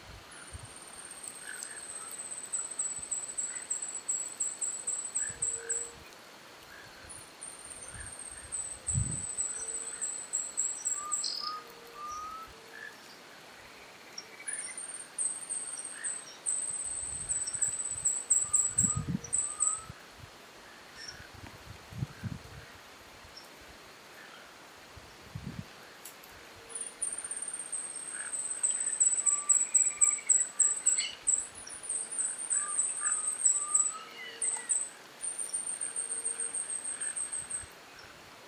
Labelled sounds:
Gilded Sapphire (Hylocharis chrysura)
- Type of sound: song
- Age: adult
- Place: Itauçu, Fazenda Serrinha-Goiás, Brazil
- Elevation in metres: 850
- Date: 2022-07-07 8:51